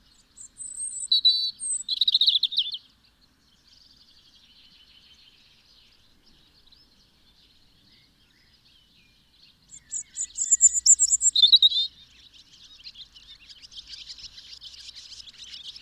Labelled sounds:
European Robin (Erithacus rubecula)
- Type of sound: song